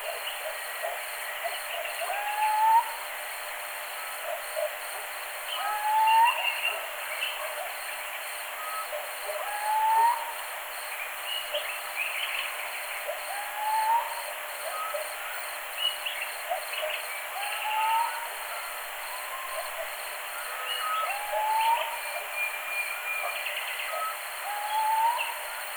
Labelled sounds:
Little Owl (Athene noctua)